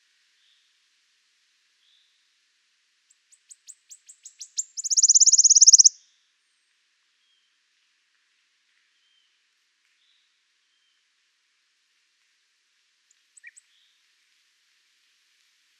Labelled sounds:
Wood Warbler (Phylloscopus sibilatrix)
- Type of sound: song